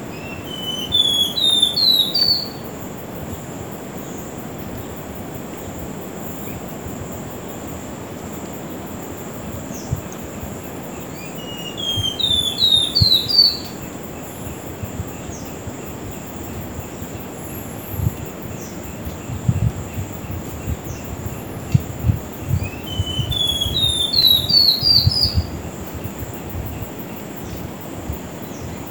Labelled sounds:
Speckled Antshrike (Xenornis setifrons)
- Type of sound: song
- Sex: male
- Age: adult
- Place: Cerro Mecana "Campamento 700", Bahía Solano. Chocó., Colombia
- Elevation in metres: 700
- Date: 2022-10-23 13:00
- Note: A bird following a mixed flock of Chlorothraupis and furnarids